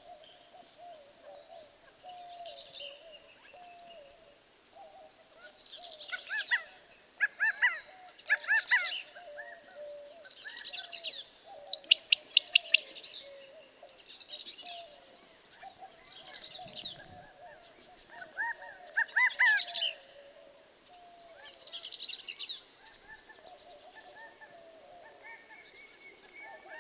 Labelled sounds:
California Quail (Callipepla californica)